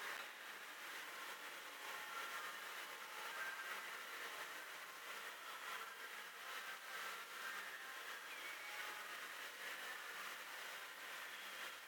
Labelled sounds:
Common Redshank (Tringa totanus)
- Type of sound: nocturnal flight call